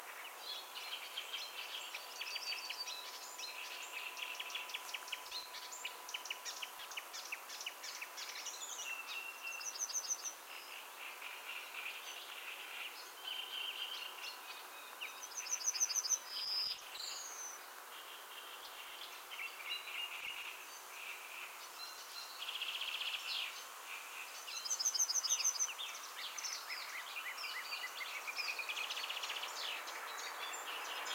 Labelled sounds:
Marsh Warbler (Acrocephalus palustris)
- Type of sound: song
- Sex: male
- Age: adult
- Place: Dubrava, Brescki rajon, Brest Region, Belarus
- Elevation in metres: 160
- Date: 2023-05-31 07:34
- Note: At the beginning of the recording is Sedge Warbler?